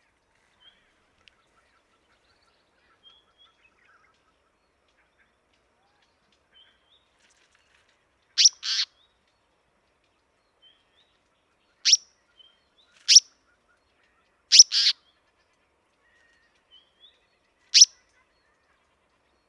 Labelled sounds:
African Paradise Flycatcher (Terpsiphone viridis)